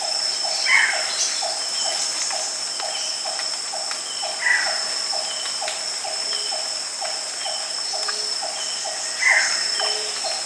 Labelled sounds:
Bornean Banded Pitta (Hydrornis schwaneri)
- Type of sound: call
- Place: Sabah; Danum Valley Conservation Area, Malaysia
- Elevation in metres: 550
- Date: 2018-02-24 09:00